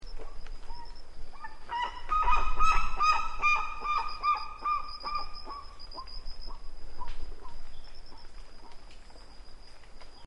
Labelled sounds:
Crested Guan (Penelope purpurascens)
- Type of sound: call
- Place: Yellow House trail, Mindo, Pichincha, Ecuador
- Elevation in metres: 1400
- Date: 2011-04-16 09:18
- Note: Bird giving agitated alarm versions of its steady call when flushed from its treetop perch 40-50m distant. Same individual and same recording session as in XC114030